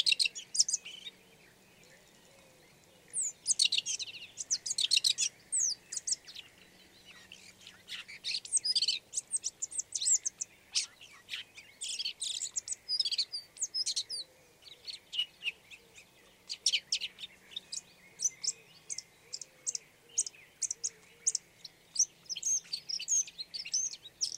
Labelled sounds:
Red-backed Shrike (Lanius collurio)